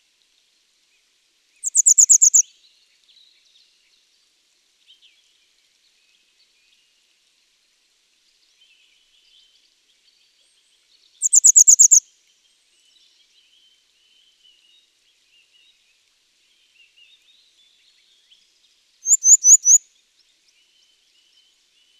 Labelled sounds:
Grey Wagtail (Motacilla cinerea)
- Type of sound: song